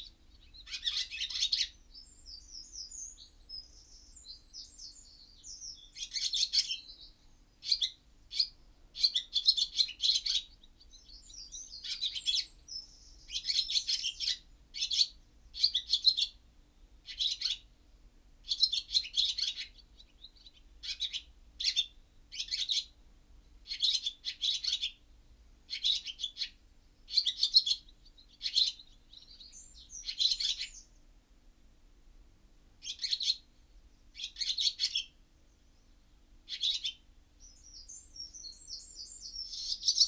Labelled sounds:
Barn Swallow (Hirundo rustica)
- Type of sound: song